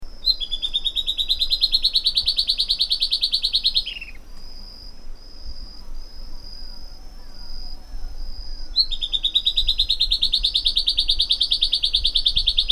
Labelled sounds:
Silvered Antbird (Sclateria naevia)
- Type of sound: song
- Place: Fazenda Fartura, Santana do Araguaia, Pará, Brazil
- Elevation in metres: 190
- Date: 2022-05-26 08:51